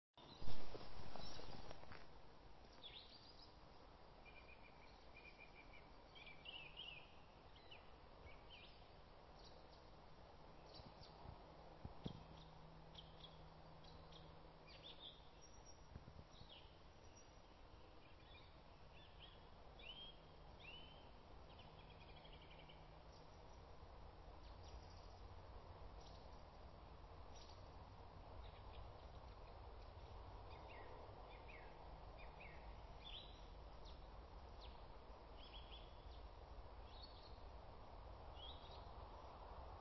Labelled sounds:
Song Thrush (Turdus philomelos)
- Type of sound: song
- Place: Svedala Municipality, Skåne län, Sweden
- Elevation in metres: 80
- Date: 2020-03-20 19:00
- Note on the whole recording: Svedala på kvällen